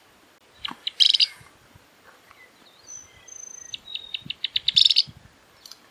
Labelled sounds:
Rufous-sided Pygmy Tyrant (Euscarthmus rufomarginatus)
- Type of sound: song
- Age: adult
- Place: Chapadão do Céu, Chapadão do Céu, Goiás, Brazil
- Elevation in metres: 850
- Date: 2019-11-15 10:25